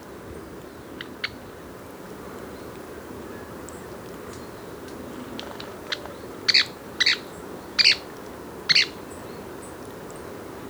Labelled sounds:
Rufous-breasted Chat-Tyrant (Ochthoeca rufipectoralis)
- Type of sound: call
- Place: Cresta San Lorenzo, Amazonas, Peru
- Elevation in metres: 3100
- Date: 2022-11-17 07:30